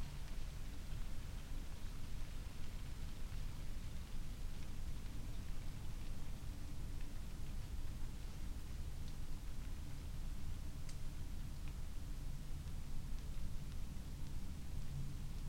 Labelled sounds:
Tawny Owl (Strix aluco)
- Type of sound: call